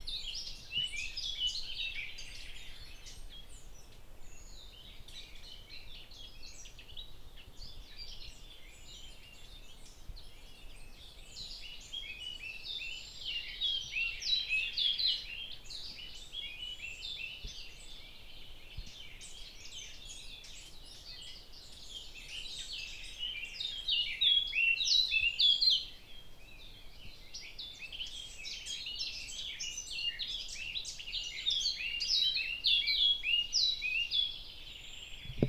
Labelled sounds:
Eurasian Blackcap (Sylvia atricapilla)
- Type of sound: song
- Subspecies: gularis
- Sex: male
- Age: adult, nestling
- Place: Fojo, Corvo, Açores, Portugal
- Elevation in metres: 240
- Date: 2023-05-25 10:57